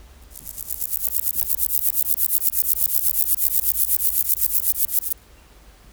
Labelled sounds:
Corsican Grasshopper (Chorthippus corsicus)
- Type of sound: calling song
- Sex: male
- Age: adult
- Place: Corsica, Col de Vergio, 29VI2006, France
- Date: 2006-08-26
- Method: studio recording
- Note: male B